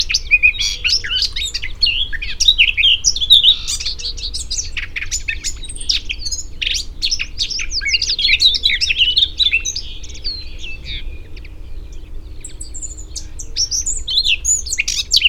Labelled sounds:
Eurasian Blackcap (Sylvia atricapilla)
- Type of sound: song
- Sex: male
- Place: Ryedale District (near Helperthorpe), North Yorkshire, England, United Kingdom
- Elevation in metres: 80
- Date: 2009-05-10 07:47
- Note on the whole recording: Blackcap song ... not filtered ... parabolic ... a bit LOUD